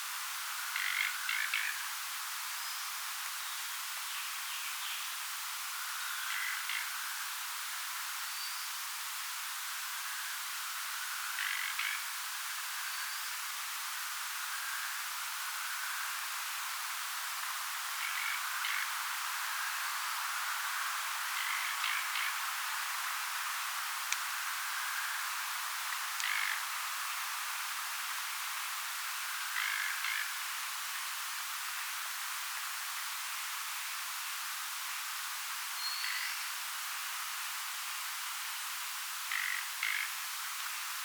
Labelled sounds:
Rubeho Akalat (Sheppardia aurantiithorax)
- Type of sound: call
- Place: Dibililo camp, Mafwemiro forest, Mpwapwa, Dodoma Region, Tanzania
- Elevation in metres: 1972
- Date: 2019-06-10 18:36